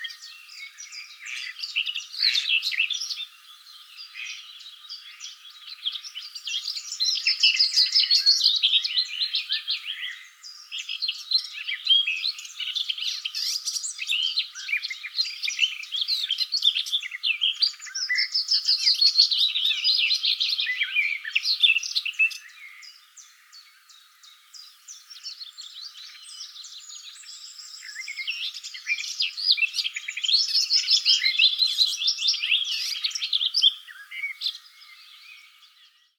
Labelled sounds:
Garden Warbler (Sylvia borin)
- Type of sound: song